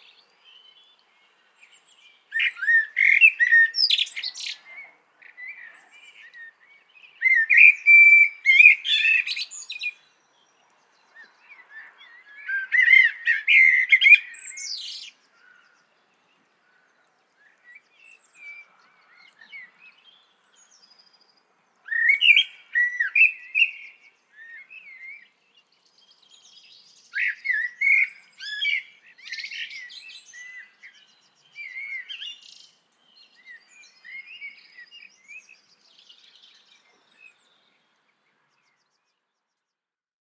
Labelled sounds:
Common Blackbird (Turdus merula)
- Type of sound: song